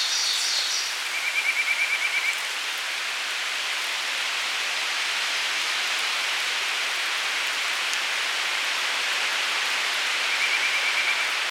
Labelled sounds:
White-breasted Nuthatch (Sitta carolinensis)
- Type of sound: song